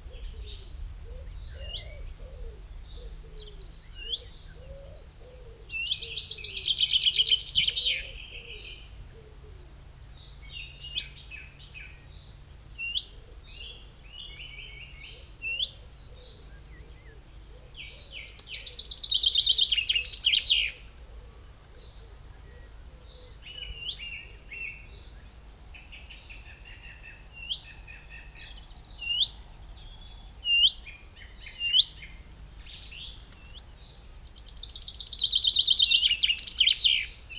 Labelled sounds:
Willow Warbler (Phylloscopus trochilus)